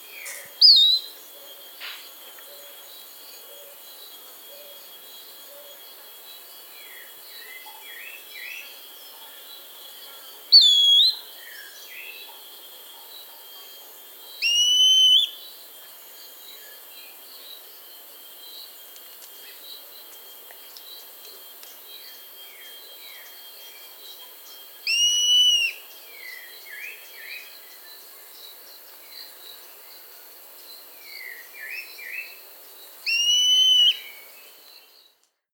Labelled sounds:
Rusty-margined Flycatcher (Myiozetetes cayanensis)
- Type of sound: call
- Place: Mana Dulce, Cundinamarca, Colombia
- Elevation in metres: 380
- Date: 2020-04-08 17:30